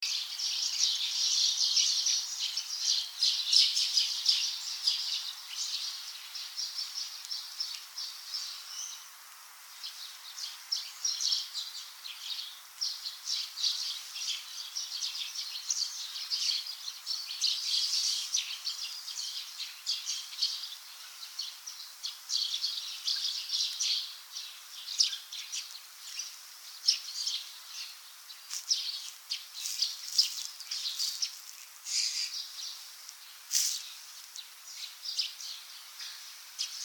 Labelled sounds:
House Sparrow (Passer domesticus)
- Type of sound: alarm call, call
- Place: Laajakallio, Kirkkonummi, Uusimaa, Finland
- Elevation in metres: 30
- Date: 2013-12-01 13:18